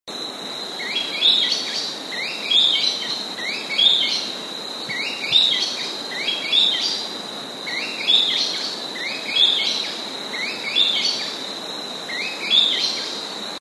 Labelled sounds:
Grey-throated Leaftosser (Sclerurus albigularis)
- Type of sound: song
- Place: Río Macuñucú, Amboró NP, Santa Cruz, Bolivia
- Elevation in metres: 400
- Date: 1996-09-29 5:40